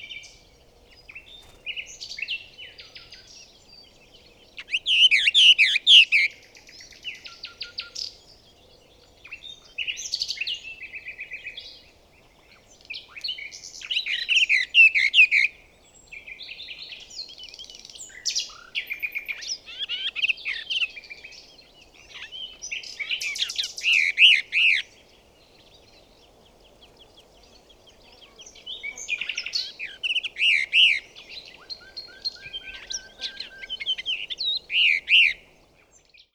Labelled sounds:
Western Orphean Warbler (Curruca hortensis)
- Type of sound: song